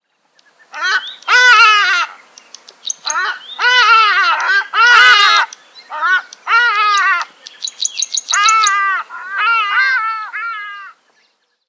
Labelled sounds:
Hadada Ibis (Bostrychia hagedash)
- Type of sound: call, flight call
- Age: adult
- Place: City of Matlosana (near Klerksdorp), Southern DC, North West, South Africa
- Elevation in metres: 1300
- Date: 2020-12-06 17:00
- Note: Flying overhead and away